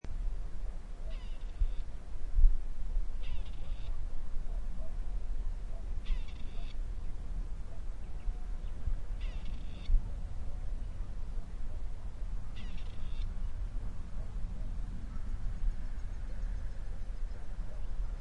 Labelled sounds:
Grey Partridge (Perdix perdix)
- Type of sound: call
- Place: Dobřichov, Kolín District, Central Bohemian Region, Czech Republic
- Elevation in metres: 190
- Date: 2014-04-26 21:00